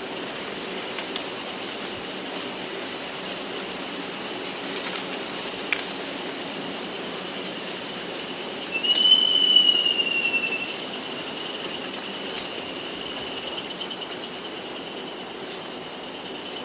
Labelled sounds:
Slaty-crowned Antpitta (Grallaricula nana)